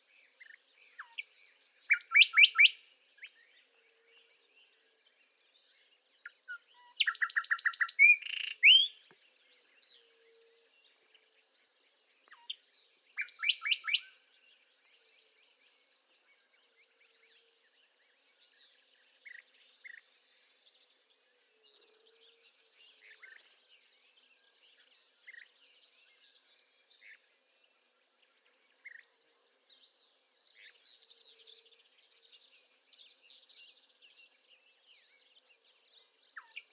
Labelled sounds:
Sinaloa Wren (Thryophilus sinaloa)
- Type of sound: song